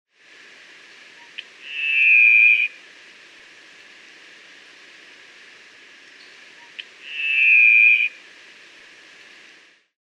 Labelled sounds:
Black-fronted Bushshrike (Chlorophoneus nigrifrons)
- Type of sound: call
- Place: Magoebaskloof, Tzaneen, Limpopo, South Africa
- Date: 2013-02-05 11:00